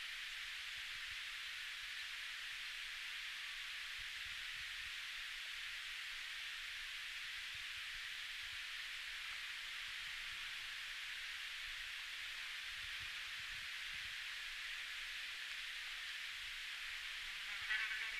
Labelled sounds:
Darwin's Nothura (Nothura darwinii)
- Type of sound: song